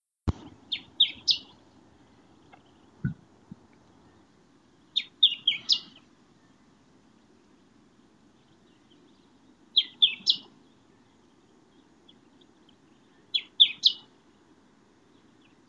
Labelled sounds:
Grey Sunbird (Cyanomitra veroxii)
- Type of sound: song
- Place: Humansdorp, Western District, Eastern Cape, South Africa
- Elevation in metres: 30
- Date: 2017-10-21 10:00
- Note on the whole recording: Afrikaans name: Gryssuikerbekkie